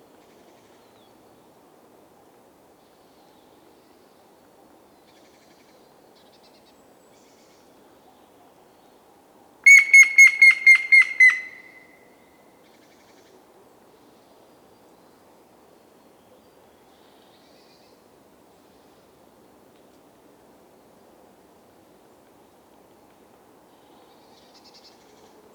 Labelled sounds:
Grey-headed Woodpecker (Picus canus)
- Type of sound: song